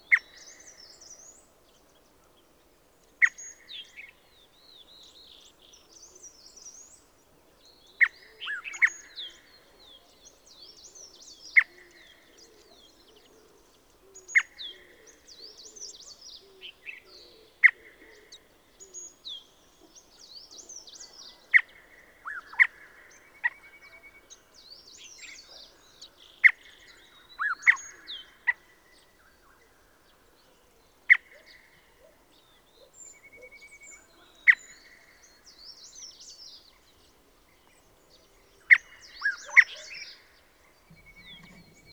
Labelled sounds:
Rusty-cheeked Scimitar Babbler (Erythrogenys erythrogenys)
- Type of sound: song